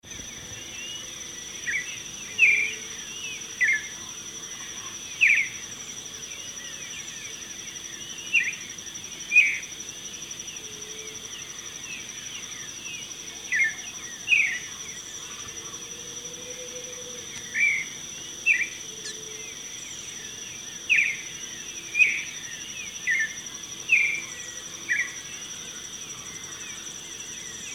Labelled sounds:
Maranon Thrush (Turdus maranonicus)
- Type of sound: song
- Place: Zamora-Chinchipe: SE Zumba: turnoff to Chito on La Chonta - El Chorro road, Ecuador
- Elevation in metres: 1150
- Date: 2004-02-12 09:25